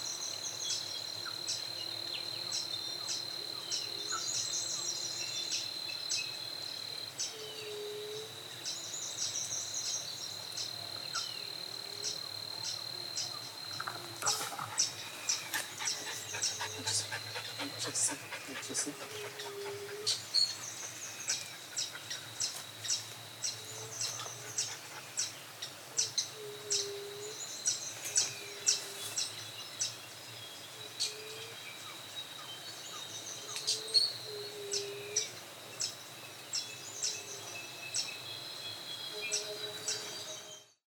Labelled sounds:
Rufous Sabrewing (Pampa rufa)
- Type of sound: song